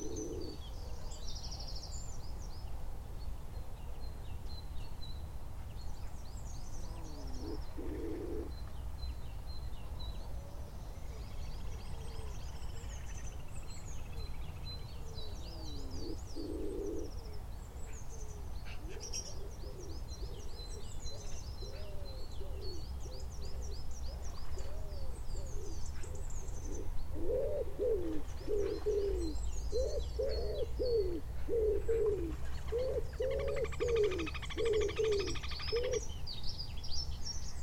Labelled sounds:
Common Wood Pigeon (Columba palumbus)
- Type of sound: call